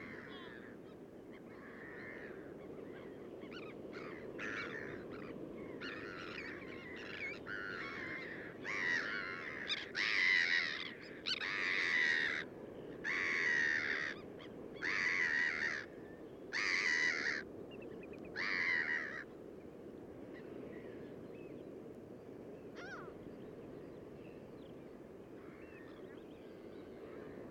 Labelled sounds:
Eurasian Whimbrel (Numenius phaeopus)
- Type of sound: flight call